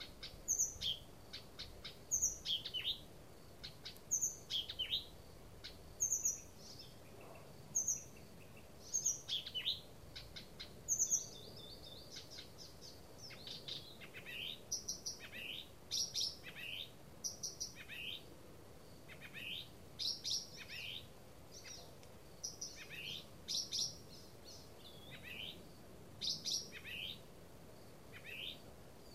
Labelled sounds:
Blyth's Reed Warbler (Acrocephalus dumetorum)
- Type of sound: song